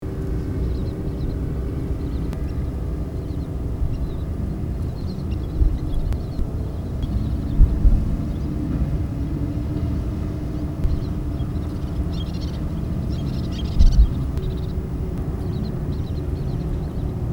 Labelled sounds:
Little Tern (Sternula albifrons)
- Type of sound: begging call, flight call
- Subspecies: sinensis
- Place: Serangan island (south), Bali, Indonesia
- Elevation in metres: 0
- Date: 2013-10-16 12:30
- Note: Several adult birds were coming to feed 3 groups of juveniles or chicks on a sand/stone islet. Record cut of wind blows. Background of speedboats (parasailing activities developed recently on the south coast of Serangan island, fortunately separated from the breeding little terns area by a continuous embankment)